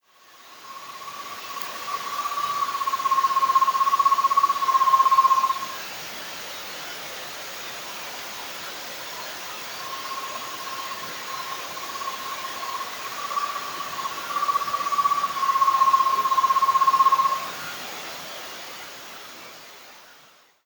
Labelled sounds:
Buff-fronted Owl (Aegolius harrisii)
- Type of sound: song
- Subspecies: iheringi
- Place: Camino vecinal, Comandante Andresito, departamento General Manuel Belgrano, Misiones, Argentina
- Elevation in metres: 360
- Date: 2021-05-23 19:00